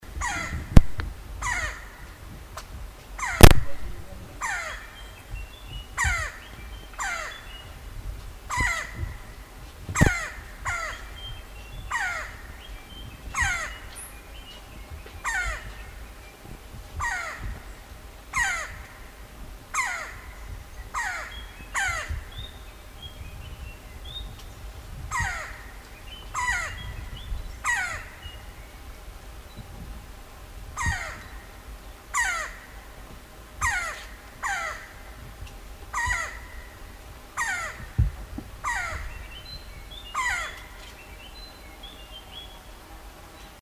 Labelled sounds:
Powerful Woodpecker (Campephilus pollens)
- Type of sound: song
- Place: Parque Natural Tatama, Colombia
- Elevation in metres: 2500
- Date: 2013-03-25 08:00